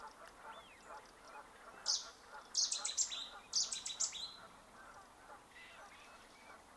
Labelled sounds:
Cetti's Warbler (Cettia cetti)
- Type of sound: song
- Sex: male
- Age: adult
- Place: RSPB Pulborough Brooks (near Wiggonholt), West Sussex, England, United Kingdom
- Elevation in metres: 10
- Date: 2020-10-27 06:50
- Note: Male singing and calling occasionally from reeds by waters edge. I have added a high pass filter and some noise reduction to isolate the song somewhat